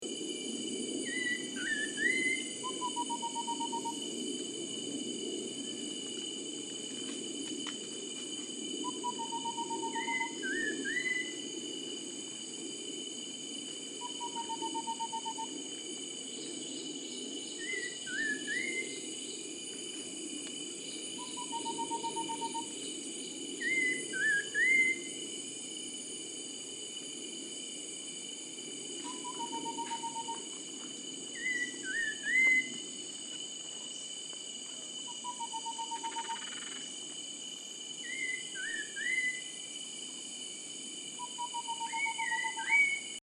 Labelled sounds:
Abbott's Babbler (Malacocincla abbotti)
- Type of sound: song
- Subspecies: olivacea
- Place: Central Catchment Nature Reserve, Singapore
- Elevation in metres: 60
- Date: 2016-07-15 08:54